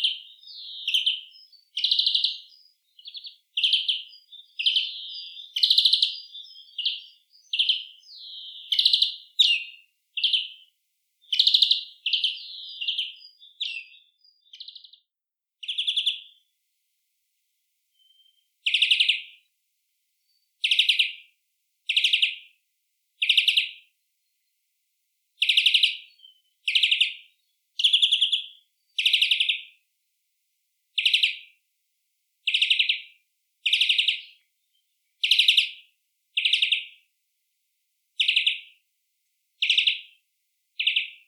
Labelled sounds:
European Greenfinch (Chloris chloris)
- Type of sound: song